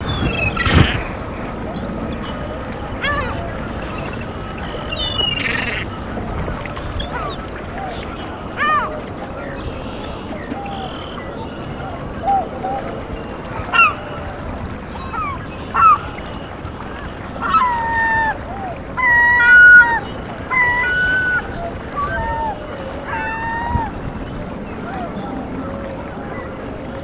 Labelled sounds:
American Herring Gull (Larus smithsonianus)
- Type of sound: call
- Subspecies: smithsonianus
- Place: Michigan, Pte. Mouillee SGA, United States
- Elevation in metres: 175
- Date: 2007-03-12
- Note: Various calls. Difficult to score!